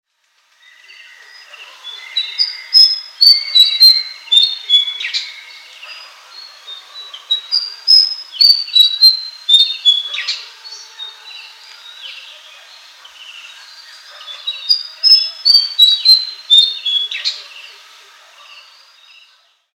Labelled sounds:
White-throated Fantail (Rhipidura albicollis)
- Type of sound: song
- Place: Kosi Tappu, Nepal
- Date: 2001-03-26